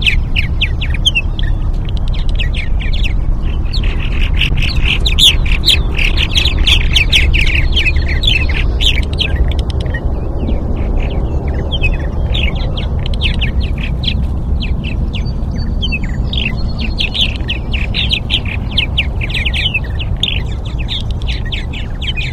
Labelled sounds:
Purple Martin (Progne subis)